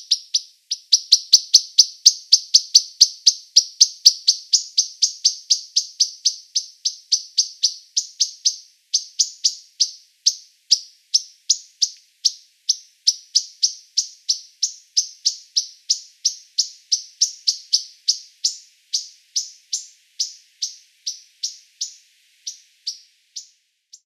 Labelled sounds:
North Island Robin (Petroica longipes)
- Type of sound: call